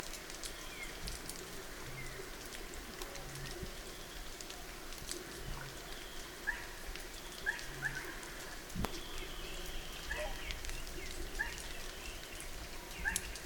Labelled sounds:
Little Crake (Zapornia parva)
- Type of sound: song
- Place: Uppsala, Uppsala län, Sweden
- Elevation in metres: 1
- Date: 2020-05-31 23:30